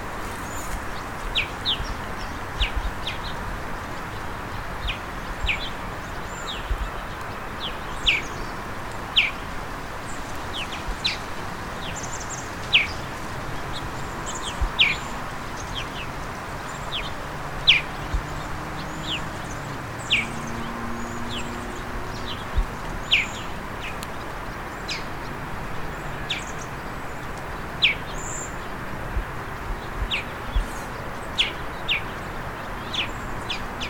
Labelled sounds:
Purple Martin (Progne subis)